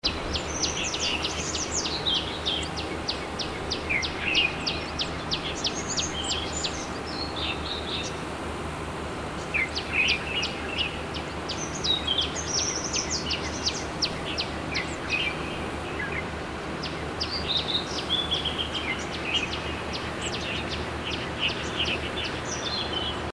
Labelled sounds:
Common Tailorbird (Orthotomus sutorius)
- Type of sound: call
- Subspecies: longicauda
- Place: Titop Island, Cat Hai District, Hai Phong, Vietnam
- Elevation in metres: 10
- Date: 2013-04-28 06:00